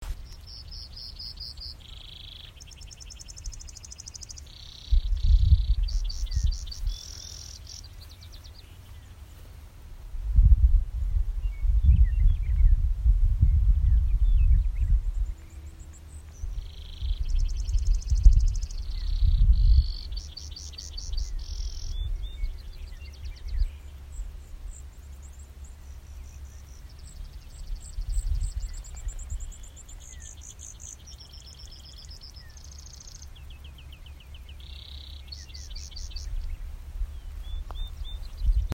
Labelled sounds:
Brewer's Sparrow (Spizella breweri)
- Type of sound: song
- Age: adult
- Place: Ellensburg, Kittitas County, Washington, United States
- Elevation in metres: 750
- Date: 2019-05-11 08:30
- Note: Recorded with Voice Memos on iPhone7, normalized to -3dB and converted to mp3. Beginning and end trimmed to remove noises by the recordist but otherwise no modifications. Bird was singing from the top of sagebrush (5-6 feet off the ground)